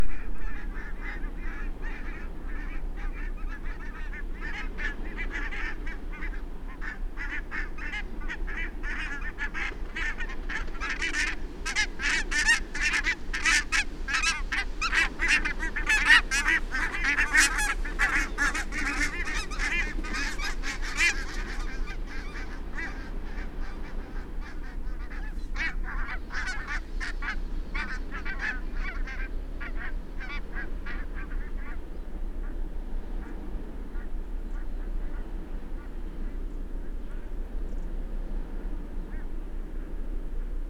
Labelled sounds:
Barnacle Goose (Branta leucopsis)
- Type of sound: flight call
- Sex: female, male
- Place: Suffolk Coastal District, Suffolk, England, United Kingdom
- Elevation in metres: 0
- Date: 2012-09-09 06:09
- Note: Barnacle geese flight calls ... not filtered ... parabolic